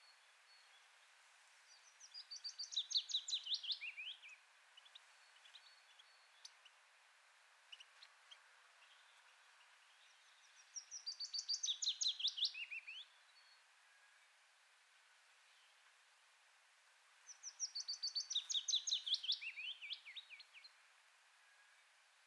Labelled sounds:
Willow Warbler (Phylloscopus trochilus)
- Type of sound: song